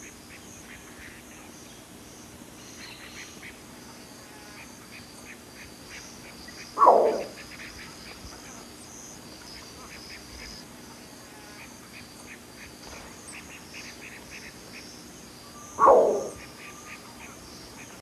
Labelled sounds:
Striated Heron (Butorides striata)
- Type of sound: song